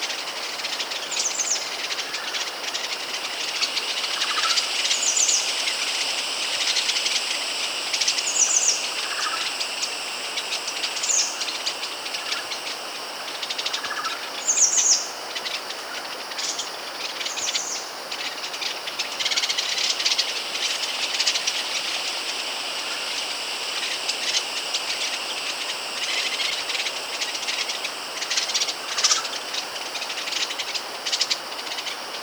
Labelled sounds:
Chestnut-crested Yuhina (Staphida everetti)
- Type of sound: call
- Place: Sabah (near Ranau), Bahagian Pantai Barat, Sabah, Malaysia
- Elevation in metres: 1600
- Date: 1982-11-13 13:00
- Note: Flock of more than 30 birds in bushes and undergrowth of forest